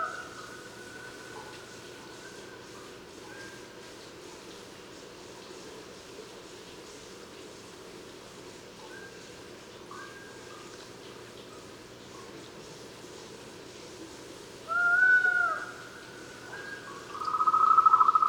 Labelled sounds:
Brown Wood Owl (Strix leptogrammica)
- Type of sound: song